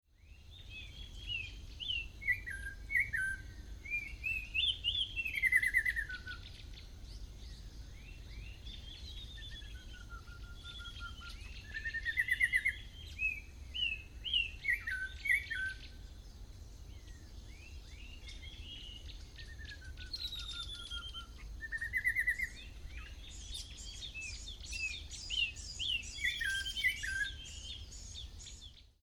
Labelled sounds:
Rüppell's Robin-Chat (Cossypha semirufa)
- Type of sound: song
- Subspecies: intercedens
- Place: Maruri, Nairobi, Kenya
- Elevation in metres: 1800
- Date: 2008-05-01 07:00